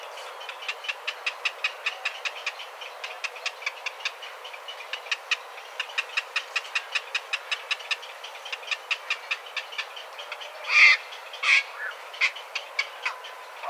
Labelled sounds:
Black-crowned Night Heron (Nycticorax nycticorax)
- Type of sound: begging call, call
- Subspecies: nycticorax
- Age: juvenile
- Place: S´Albufera, Mallorca, Spain
- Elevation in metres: 0
- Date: 2018-08-04 20:00
- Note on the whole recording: constant begging calls of 2 juveniles, with some adult calls when the juv are being fed